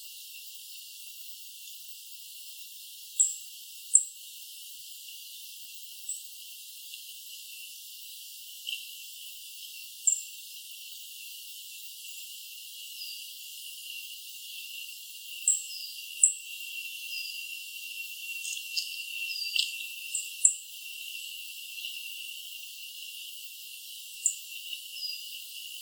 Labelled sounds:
Song Thrush (Turdus philomelos)
- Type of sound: call